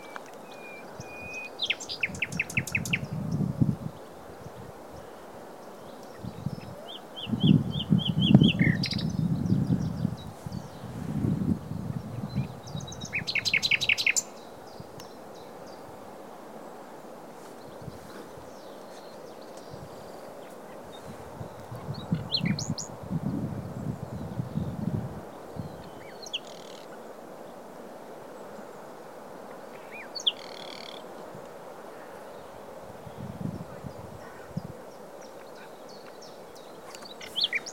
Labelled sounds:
Common Nightingale (Luscinia megarhynchos)
- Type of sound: song
- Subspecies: megarhynchos
- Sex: male
- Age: adult
- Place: Great Britain (near Westleton), Suffolk, England, United Kingdom
- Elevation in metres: 10
- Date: 2021-05-09 19:30